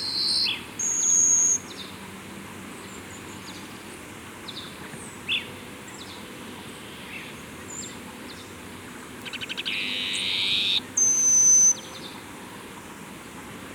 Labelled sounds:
Plain-colored Seedeater (Catamenia inornata)
- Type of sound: song